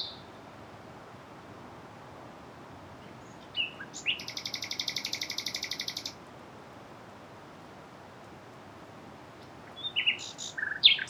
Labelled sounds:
Common Nightingale (Luscinia megarhynchos)
- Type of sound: song